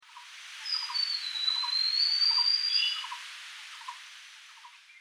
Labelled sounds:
Grey-throated Babbler (Stachyris nigriceps)
- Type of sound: song
- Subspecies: yunnanensis
- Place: Nam Kat Yorla Pa (waterfall road), Oudomxay, Laos
- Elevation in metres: 800
- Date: 2020-06-15 08:00